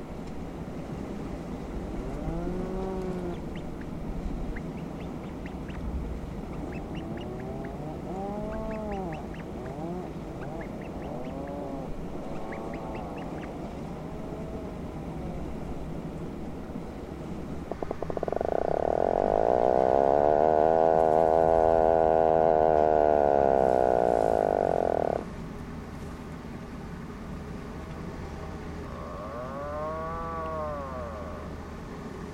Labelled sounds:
Atlantic Puffin (Fratercula arctica)
- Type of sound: call